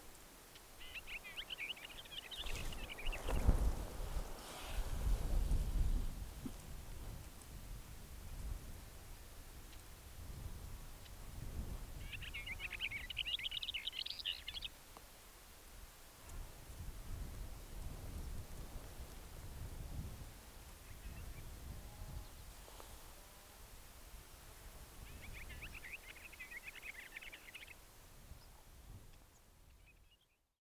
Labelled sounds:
Booted Warbler (Iduna caligata)
- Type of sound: song